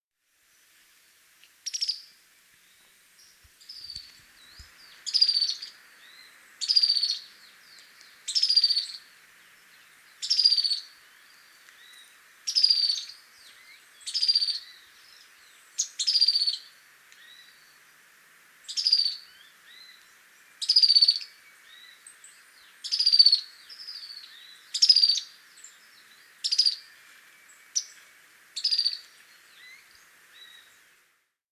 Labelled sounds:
Marcapata Spinetail (Cranioleuca marcapatae)
- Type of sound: song
- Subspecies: weskei
- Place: Apaya-Andamarca road, Junín, Peru
- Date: 2008-08-07 07:45
- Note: ID certainty 100%. (Archiv. tape 538 side A track 136 seq. A)